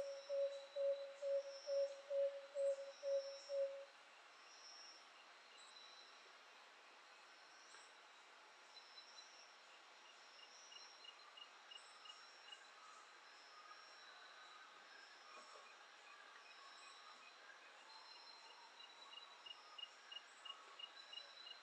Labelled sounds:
Tawny-bellied Screech Owl (Megascops watsonii)
- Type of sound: song